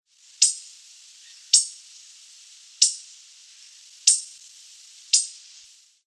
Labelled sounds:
Magpie Tanager (Cissopis leverianus)
- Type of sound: call
- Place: Yaguarete Forest, San Pedro, Paraguay
- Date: 2000-08-11